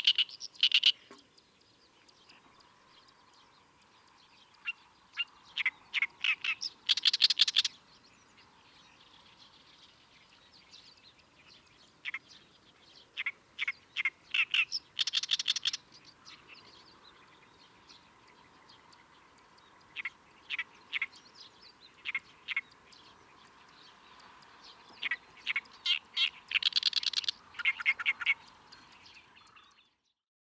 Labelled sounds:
Oriental Reed Warbler (Acrocephalus orientalis)